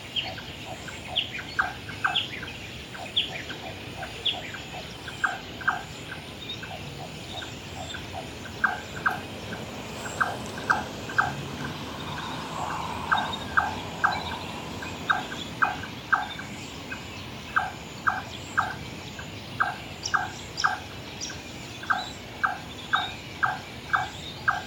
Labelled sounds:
Large-tailed Nightjar (Caprimulgus macrurus)
- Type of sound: call, song
- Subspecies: schlegelii
- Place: Charles Darwin University, Darwin Municipality, Northern Territory, Australia
- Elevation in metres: 10
- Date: 2021-05-10 06:32